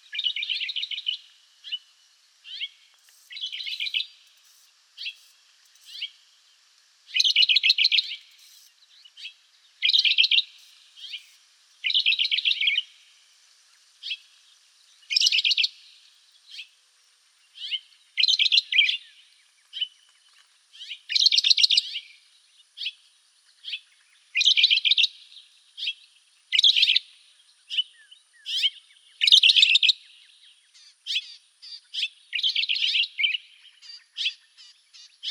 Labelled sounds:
Crissal Thrasher (Toxostoma crissale)
- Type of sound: call